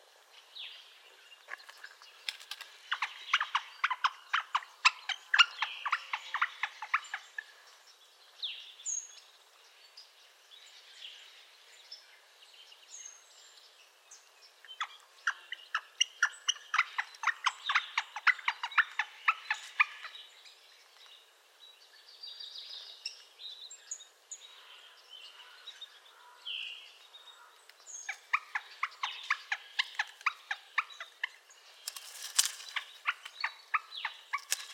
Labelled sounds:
Northern Flicker (Colaptes auratus)